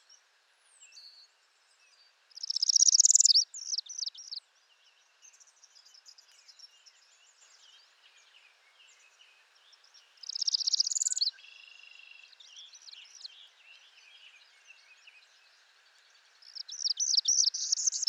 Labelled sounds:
Northern Parula (Setophaga americana)